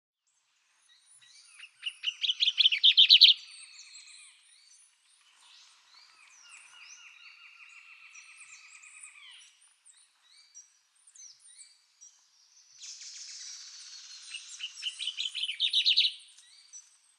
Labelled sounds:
Two-banded Warbler (Myiothlypis bivittata)
- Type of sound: song
- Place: Santa Laura pass, Salta, Argentina
- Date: 2013-10-16 07:00